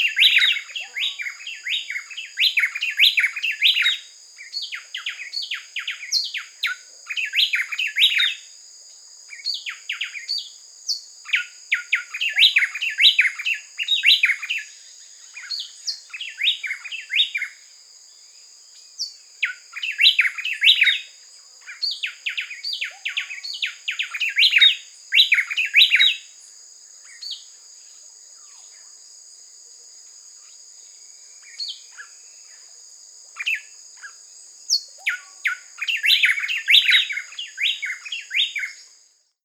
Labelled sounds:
Buff-breasted Wren (Cantorchilus leucotis)
- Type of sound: song